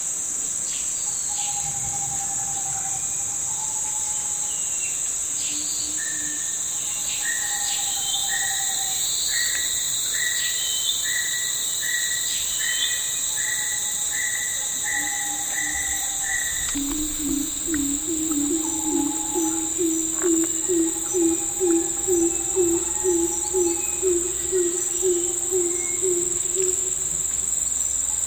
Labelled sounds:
Greater Coucal (Centropus sinensis)
- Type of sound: song